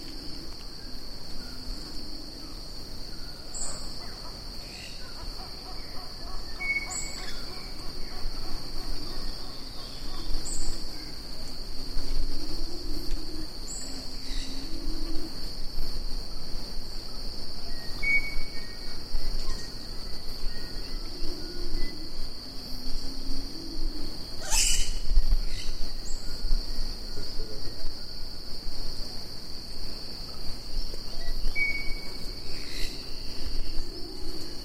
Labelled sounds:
Spangled Drongo (Dicrurus bracteatus)
- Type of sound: call
- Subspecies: morotensis
- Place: Jalan Logging Besar, East Morotai, Morotai Island, North Maluku, Indonesia
- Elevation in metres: 820
- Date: 2014-07-03 09:12
- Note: in logged forest